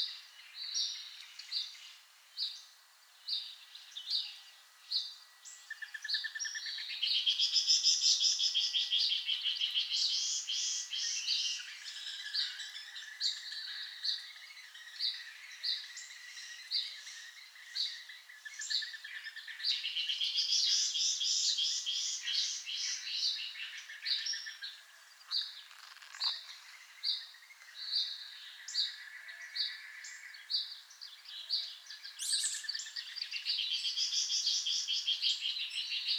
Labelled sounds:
Canyon Wren (Catherpes mexicanus)
- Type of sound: song